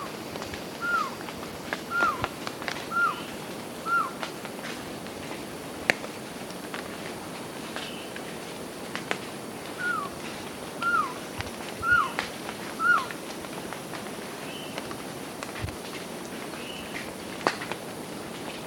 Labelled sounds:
Masked Trogon (Trogon personatus)